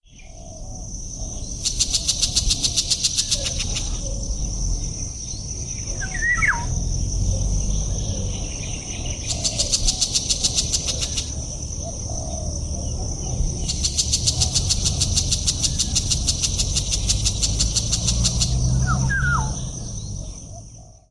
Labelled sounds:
Brown Shrike (Lanius cristatus)
- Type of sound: call
- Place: Neo Tiew Lane, Singapore
- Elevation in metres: 10
- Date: 2012-12-30 09:00